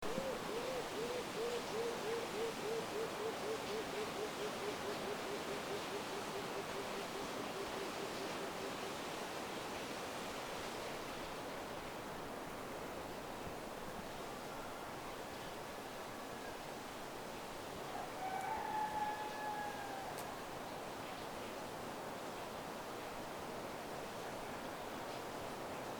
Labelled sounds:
Rapa Fruit Dove (Ptilinopus huttoni)
- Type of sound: song
- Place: Haurei, Rapa, Austral Is., France
- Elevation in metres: 100
- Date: 2012-03-04 6:20
- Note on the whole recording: This species was rare requiring many hours to locate. Locals reported it near town in introduced Pinus plantations mixed with other introduced species. This recording was made in early morning hours in this habitat. Begins at once and again at 32 sec